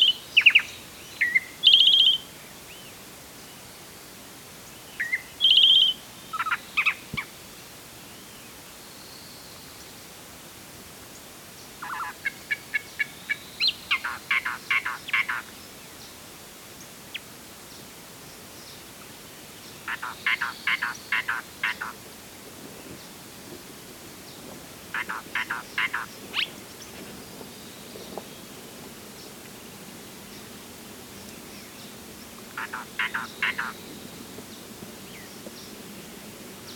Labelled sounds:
Patagonian Mockingbird (Mimus patagonicus)
- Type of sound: song